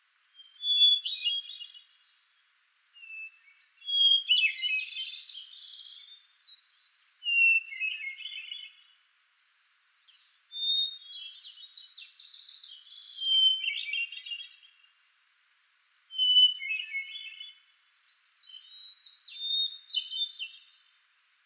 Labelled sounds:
Hermit Thrush (Catharus guttatus)
- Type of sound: song